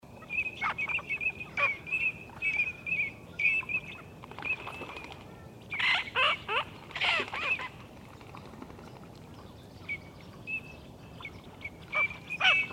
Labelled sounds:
Eurasian Teal (Anas crecca)
- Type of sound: call
- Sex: female, male
- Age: adult
- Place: Estany d'Ivars-Vilasana, El Pla d'Urgell, Catalunya, Spain
- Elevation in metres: 240
- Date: 2024-01-27 09:00